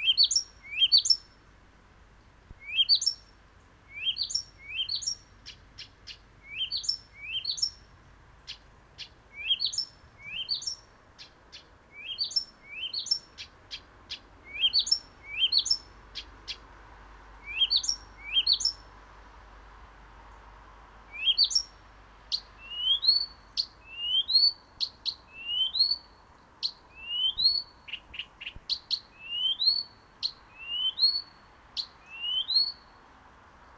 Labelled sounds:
Blyth's Reed Warbler (Acrocephalus dumetorum)
- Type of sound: song